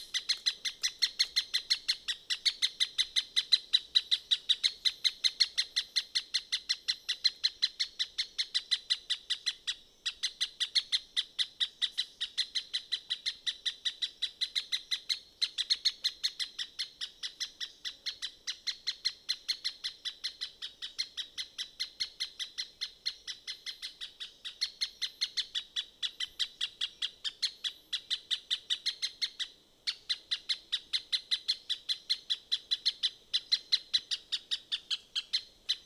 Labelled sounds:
Striated Softtail (Thripophaga macroura)
- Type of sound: call